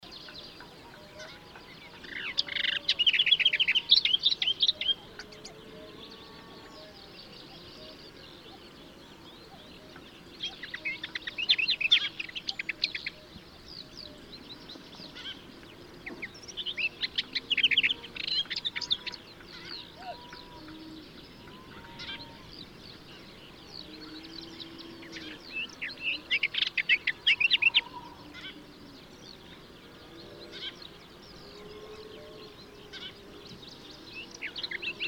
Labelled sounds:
Lesser Whitethroat (Curruca curruca)
- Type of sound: song
- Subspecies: blythi
- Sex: male
- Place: Khalkhgol, Dornod, Mongolia
- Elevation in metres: 700
- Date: 2016-06-14 08:00